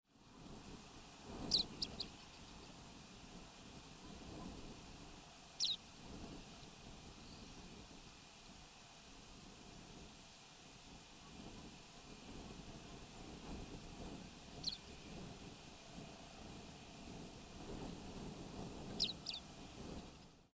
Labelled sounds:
Tawny Pipit (Anthus campestris)
- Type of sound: call
- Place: Magnisia, Thessalia, Decentralized Administration of Thessaly and Central Greece, Greece
- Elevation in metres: 340
- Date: 2006-08-30 08:10
- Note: Calls on ground and in brief low flight